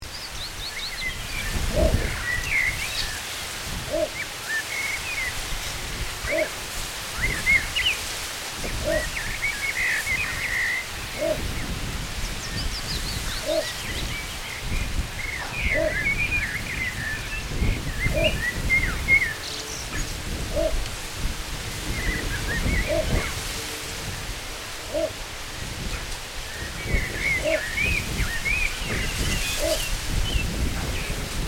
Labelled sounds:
Little Bittern (Ixobrychus minutus)
- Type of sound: song
- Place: Zevenhuizen, Zuid-Holland, Netherlands
- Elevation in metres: 0
- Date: 2009-06-17 20:00
- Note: Sorry for the wind